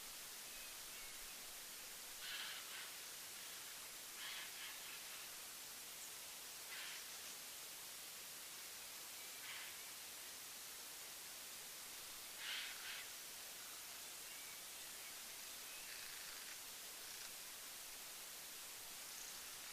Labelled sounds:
Mistle Thrush (Turdus viscivorus)